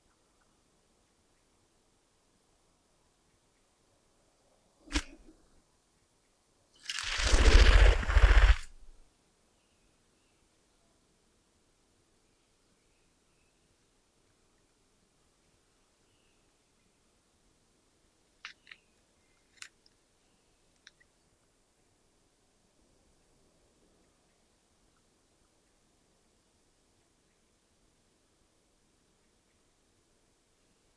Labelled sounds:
Spruce Grouse (Canachites canadensis)
- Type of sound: display